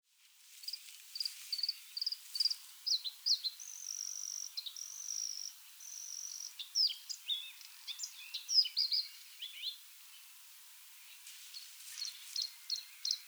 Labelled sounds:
Bluethroat (Luscinia svecica)
- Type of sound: song
- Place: Linden, Cuijk, North Brabant, Netherlands
- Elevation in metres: 10
- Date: 2014-03-25 19:00